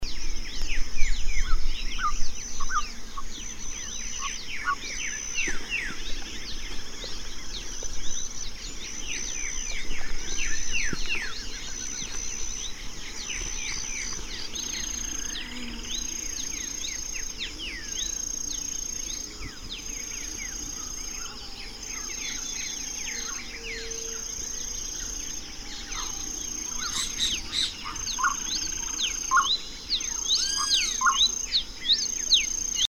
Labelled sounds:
Band-tailed Nighthawk (Nyctiprogne leucopyga)
- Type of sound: call
- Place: Passo do Lontra, Pantanal de Miranda, MS, Brazil
- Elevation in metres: 90
- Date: 2000-01-14 05:58